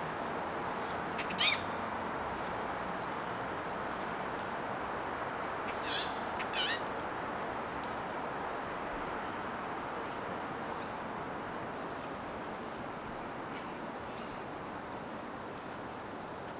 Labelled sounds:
Austral Blackbird (Curaeus curaeus)
- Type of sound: call